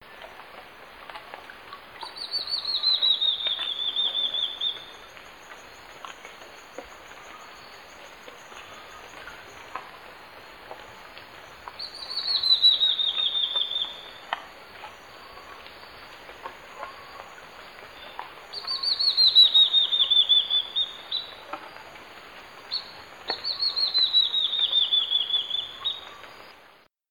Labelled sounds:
Short-billed Leaftosser (Sclerurus rufigularis)
- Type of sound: song
- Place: BDFFP, Amazonas state, Brazil
- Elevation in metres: 110